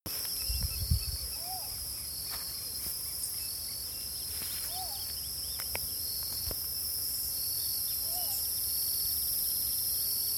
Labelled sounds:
Least Bittern (Ixobrychus exilis)
- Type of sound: song
- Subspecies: erythromelas
- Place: Jaboticabal, São Paulo, Brazil
- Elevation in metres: 500
- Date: 2020-01-26 07:35